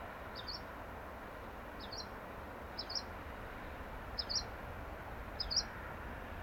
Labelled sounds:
Hume's Leaf Warbler (Phylloscopus humei)
- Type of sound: call
- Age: adult
- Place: Saint-Clément-des-Baleines, Charente-Maritime, Nouvelle-Aquitaine, France
- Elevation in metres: 0
- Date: 2022-02-27 14:28